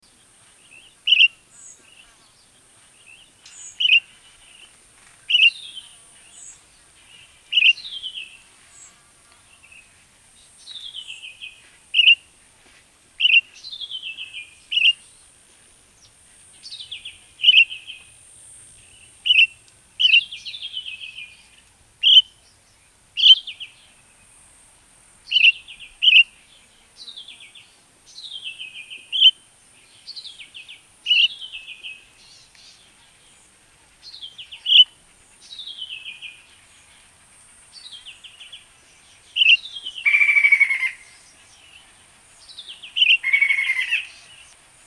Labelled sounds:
Golden-breasted Starling (Lamprotornis regius)
- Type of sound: call
- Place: Negele - Soda Road, 11 km west of Hudet, Ethiopia
- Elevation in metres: 850
- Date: 2015-01-05 11:00
- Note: natural vocalizations; calls from one of a diffuse flock of birds moving low through dense thornsrcub